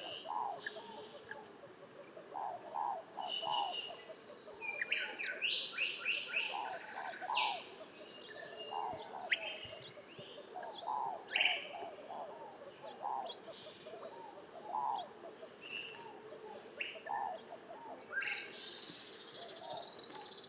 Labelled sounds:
Inca Dove (Columbina inca)